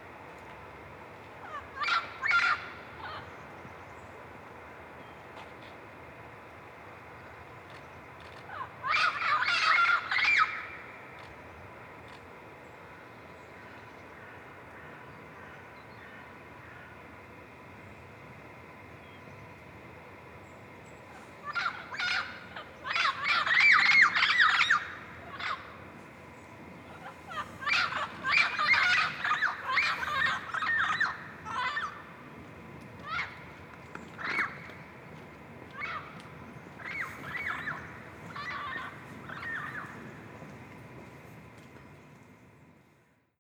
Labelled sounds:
Yellow-headed Amazon (Amazona oratrix)